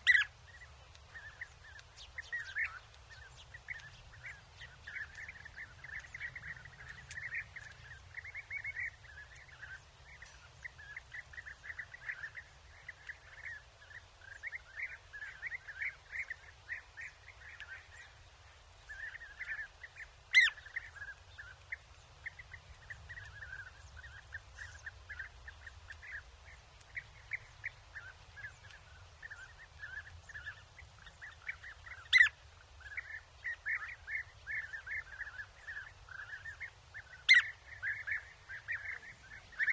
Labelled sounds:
European Bee-eater (Merops apiaster)